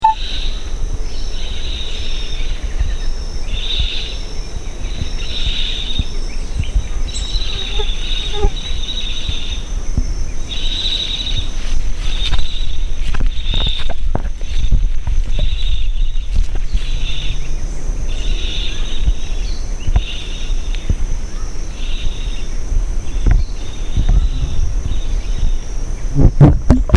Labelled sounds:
Brown-backed Parrotlet (Touit melanonotus)
- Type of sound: flight call
- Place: Itapoá, Santa Catarina, Brazil
- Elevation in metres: 20
- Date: 2015-03-27 09:28
- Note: Bando de mais ou menos 25 indivíduos